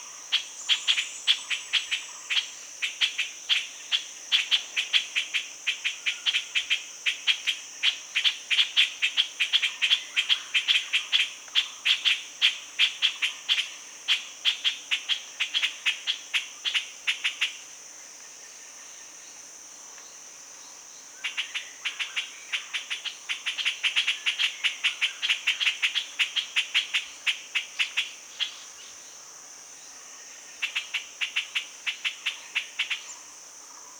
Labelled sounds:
Puff-throated Bulbul (Alophoixus pallidus)
- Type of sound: call
- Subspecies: henrici
- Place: Chiang Dao temple parking, Thailand
- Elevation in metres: 510
- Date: 2016-02-28 09:57